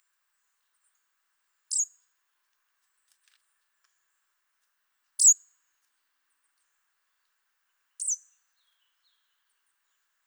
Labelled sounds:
Red Warbler (Cardellina rubra)
- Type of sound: call
- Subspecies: rubra
- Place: Mex DF entrance Desierto de los Leones, Mexico
- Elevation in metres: 2900
- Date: 2023-07-05 06:32
- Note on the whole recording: feeding chicks